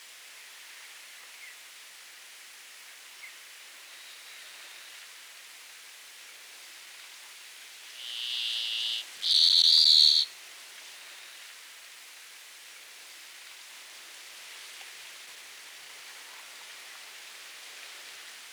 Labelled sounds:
Plain-colored Seedeater (Catamenia inornata)
- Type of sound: song